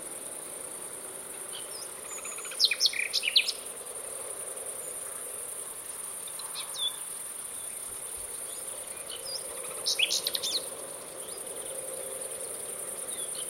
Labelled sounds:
Common Nightingale (Luscinia megarhynchos)
- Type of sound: song